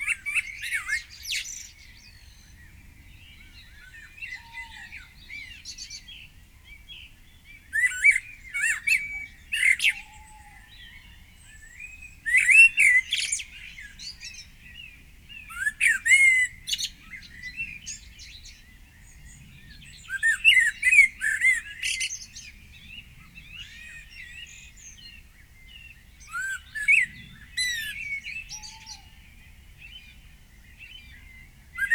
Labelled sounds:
Common Blackbird (Turdus merula)
- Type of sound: song